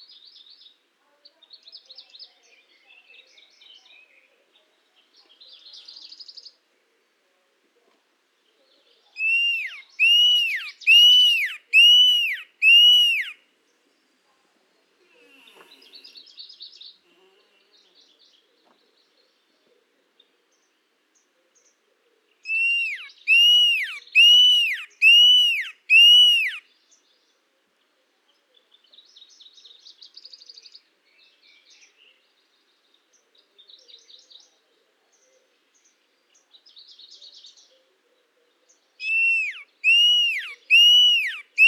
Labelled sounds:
Chinese Babax (Pterorhinus lanceolatus)
- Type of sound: song